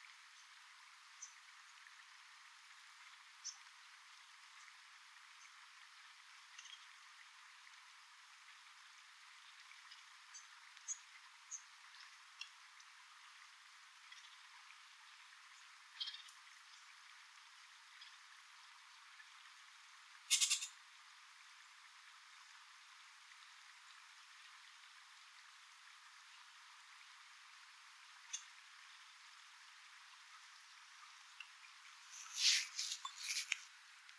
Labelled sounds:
Spotted Wren (Campylorhynchus gularis)
- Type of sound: call